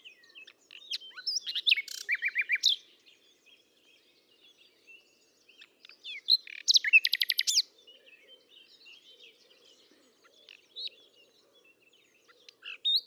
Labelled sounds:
Common Nightingale (Luscinia megarhynchos)
- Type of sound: song